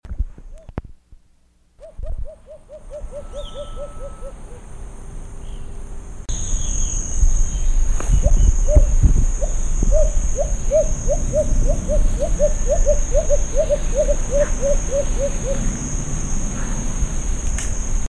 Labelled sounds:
Palau Fruit Dove (Ptilinopus pelewensis)
- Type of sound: song
- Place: Ngarmeduu Bay Conservation Area, Koror, Palau
- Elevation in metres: 10